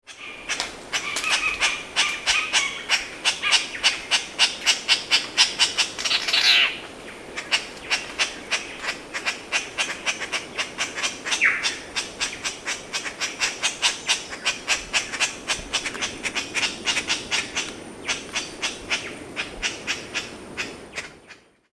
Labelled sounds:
Fiji Shrikebill (Clytorhynchus vitiensis)
- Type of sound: alarm call
- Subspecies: powelli
- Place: Fituta, Manu'a, United States
- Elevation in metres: 500
- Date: 2014-02-05 11:00